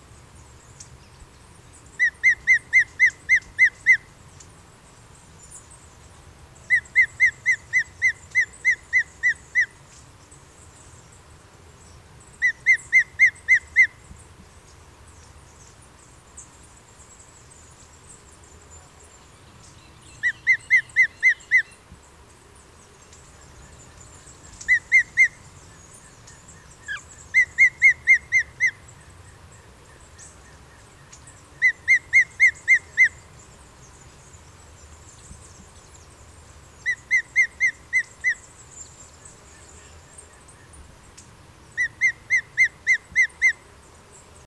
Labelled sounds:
Smoky Bush Tyrant (Myiotheretes fumigatus)
- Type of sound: call